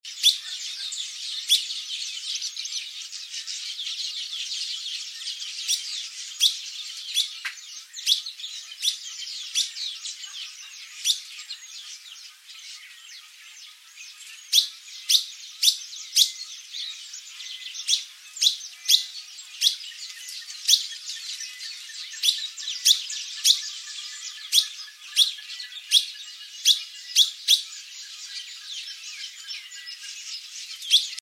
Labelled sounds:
Dark-backed Weaver (Ploceus bicolor)
- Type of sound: call
- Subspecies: bicolor
- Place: Bathurst, South Africa
- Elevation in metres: 200
- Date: 2010-09-03 8:47